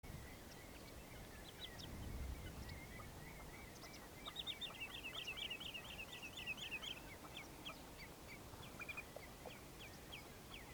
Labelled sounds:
Wood Sandpiper (Tringa glareola)
- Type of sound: flight call, song
- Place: Petropavlovo, Kilemarskiy Rayon, Respublika Mariy El, Russian Federation
- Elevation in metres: 80
- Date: 2019-05-04 04:30